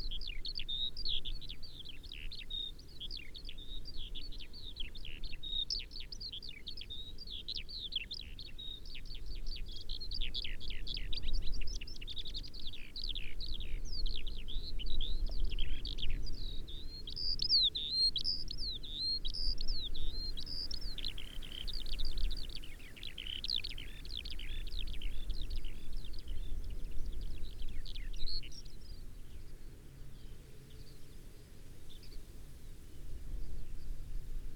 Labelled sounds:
Eurasian Skylark (Alauda arvensis)
- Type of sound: song